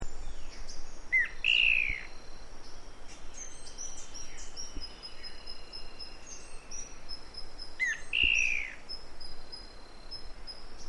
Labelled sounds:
Riparian Antbird (Cercomacroides fuscicauda)
- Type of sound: song
- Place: Manu Learning Center, Madre de Dios, Peru
- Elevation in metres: 500
- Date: 2011-06-28 06:35
- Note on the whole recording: Same bird and session as XC123098. Typical, natural song. From footbridge crossing creek in forest opening. Under 'friaje' conditions, cool and cloudy and temps in the low 60s F (~16 C)